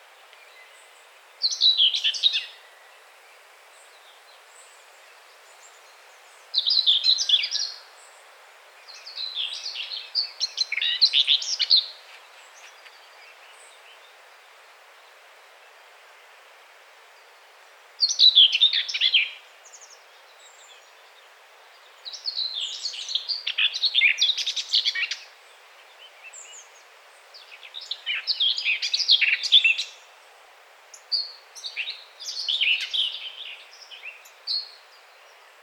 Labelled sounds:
Common Whitethroat (Curruca communis)
- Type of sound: song